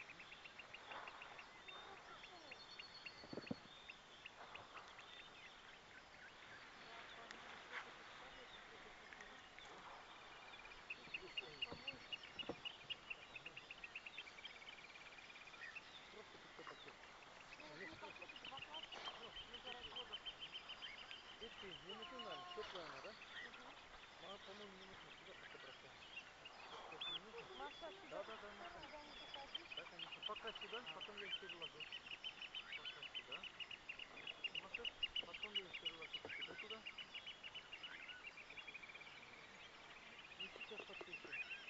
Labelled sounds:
Little Ringed Plover (Charadrius dubius)